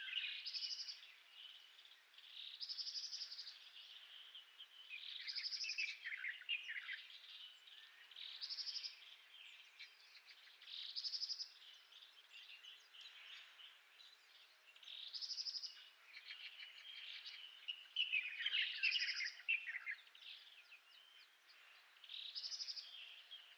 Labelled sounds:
Vinous-throated Parrotbill (Sinosuthora webbiana)
- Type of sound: call